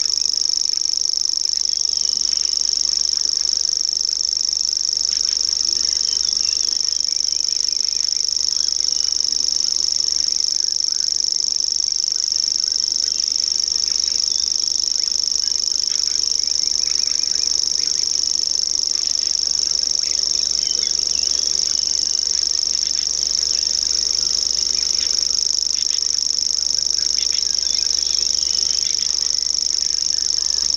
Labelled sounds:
Common Grasshopper Warbler (Locustella naevia)
- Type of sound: song
- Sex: male
- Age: adult
- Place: Släda IP (near Släda), Sundsvall, Västernorrlands län, Sweden
- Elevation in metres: 60
- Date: 2020-06-02 22:30